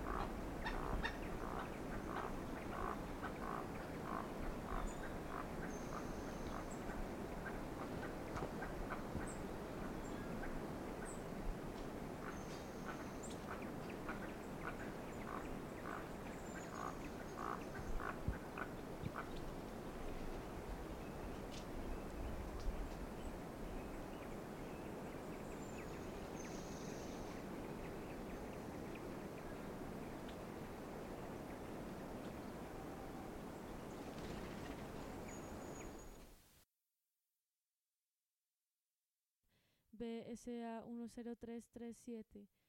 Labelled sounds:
White-throated Toucanet (Aulacorhynchus albivitta)
- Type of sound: song